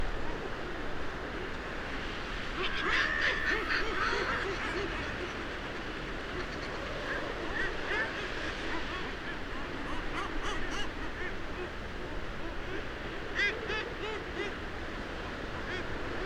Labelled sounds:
Common Murre (Uria aalge)
- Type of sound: call
- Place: Bempton Cliffs, East Riding of Yorkshire, England, United Kingdom
- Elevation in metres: 60
- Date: 2019-12-13 10:00